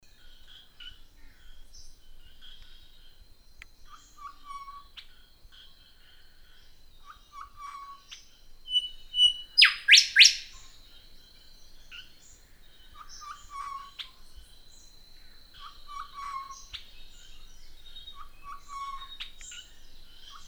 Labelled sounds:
Hooded Whistler (Pachycephala implicata)
- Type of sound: song
- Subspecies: implicata
- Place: Chupukama Ridge Guadalcanal 1470m, Solomon Islands
- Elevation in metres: 1470
- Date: 2015-09-14 06:20